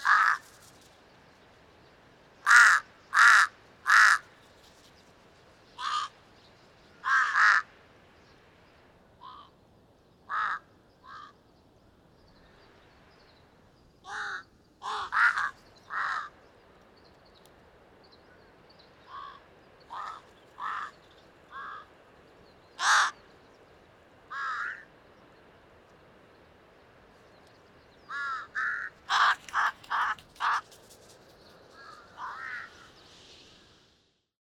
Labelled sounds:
Large-billed Crow (Corvus macrorhynchos)